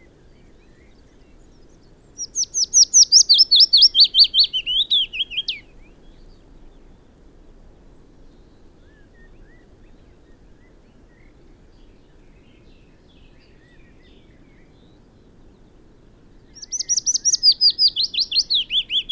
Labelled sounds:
Willow Warbler (Phylloscopus trochilus)
- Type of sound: song